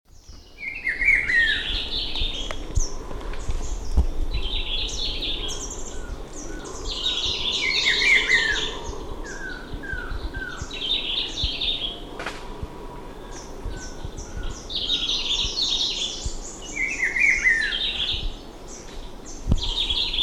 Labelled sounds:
Black-billed Peppershrike (Cyclarhis nigrirostris)
- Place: SFF Otún Quimbaya, vereda La Suiza, Colombia
- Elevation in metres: 1950
- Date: 2001-07-04